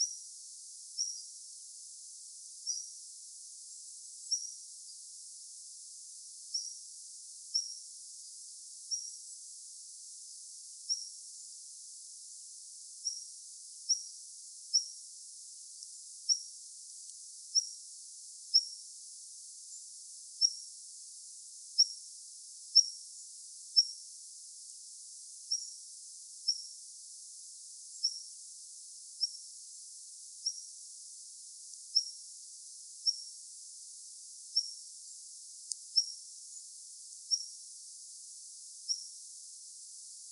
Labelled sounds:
Black Redstart (Phoenicurus ochruros)
- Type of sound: alarm